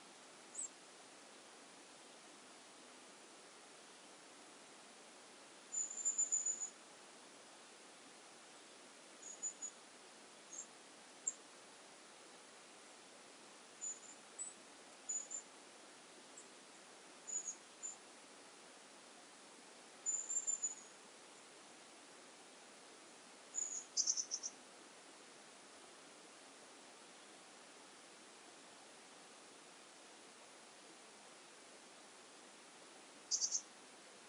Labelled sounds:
European Crested Tit (Lophophanes cristatus)
- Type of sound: call